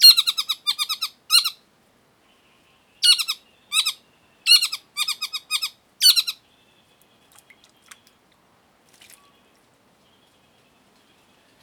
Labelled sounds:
North Island Saddleback (Philesturnus rufusater)
- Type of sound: call